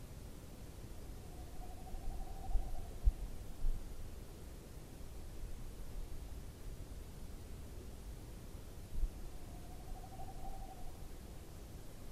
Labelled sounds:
Tawny Owl (Strix aluco)
- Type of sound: song
- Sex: male
- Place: Gmina Czeremcha (near Bobrówka), hajnowski, podlaskie, Poland
- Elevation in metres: 160
- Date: 2015-02-19 20:00